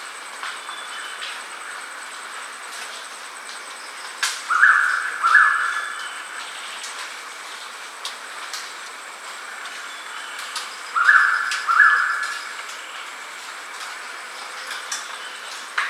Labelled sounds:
Blue-winged Pitta (Pitta moluccensis)
- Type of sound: song